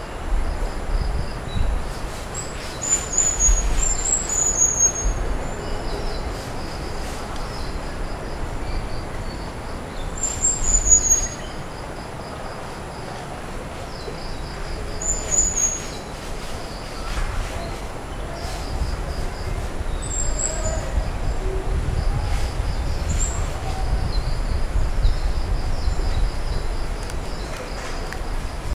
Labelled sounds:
Guaiabero (Bolbopsittacus lunulatus)
- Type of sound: song